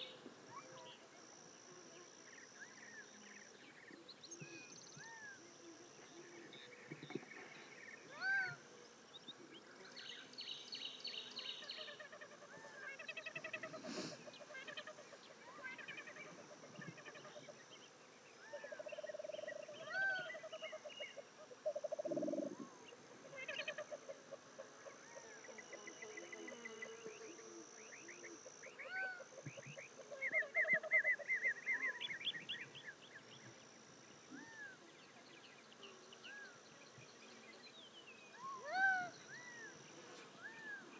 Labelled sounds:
Lesser Nighthawk (Chordeiles acutipennis)